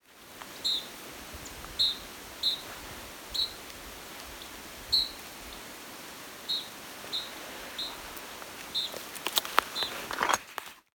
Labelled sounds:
Canyon Wren (Catherpes mexicanus)
- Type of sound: call
- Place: Patagonia Lake SP, Santa Cruz Co., Arizona, United States
- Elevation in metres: 1200
- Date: 2021-01-15 9:30